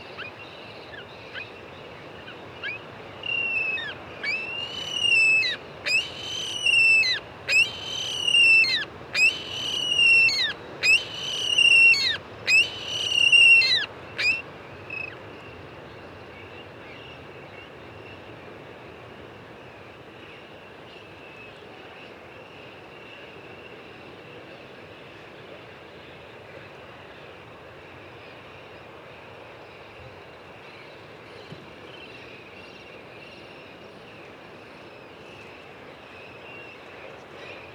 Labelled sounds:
Cassin's Auklet (Ptychoramphus aleuticus)
- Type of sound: song